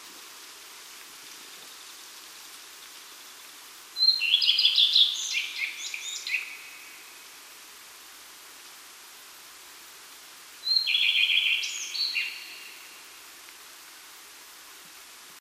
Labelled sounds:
Common Redstart (Phoenicurus phoenicurus)
- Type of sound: song